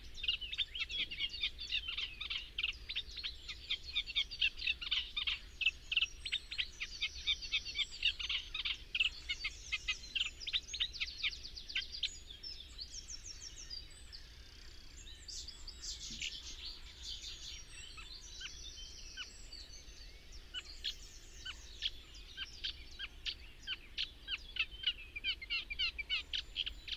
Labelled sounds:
Eurasian Reed Warbler (Acrocephalus scirpaceus)
- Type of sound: song